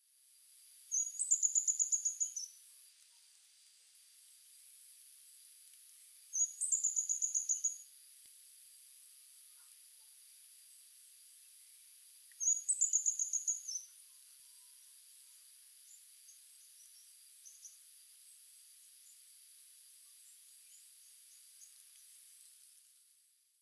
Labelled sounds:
Scarlet-backed Flowerpecker (Dicaeum cruentatum)
- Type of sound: song
- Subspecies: cruentatum
- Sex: male
- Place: Nong Pen, Vientiane Prefecture, Laos
- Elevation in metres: 170
- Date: 2021-07-18 08:30